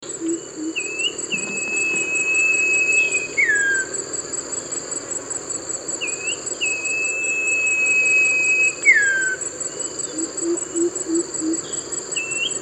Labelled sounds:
Common Iora (Aegithina tiphia)
- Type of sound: song
- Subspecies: cambodiana
- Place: Cát Tiên National Park, Tân Phú, Dong Nai, Vietnam
- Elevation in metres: 140
- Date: 2017-02-03 16:20
- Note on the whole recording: This feels pretty daft. Such a remarkable song, yet I do not know it. It does not help that my Vietnam trip is already months behind me, but that is at best a feeble excuse. I suspect that anyone with a decent knowledge of SE Asian bird sounds considers this is a simple trivia question only